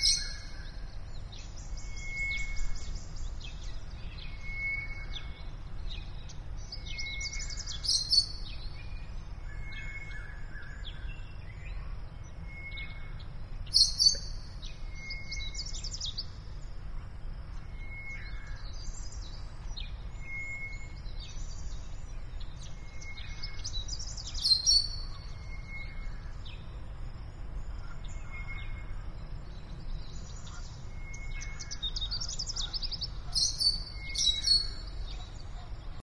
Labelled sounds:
Meyer's Parrot (Poicephalus meyeri)
- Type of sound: call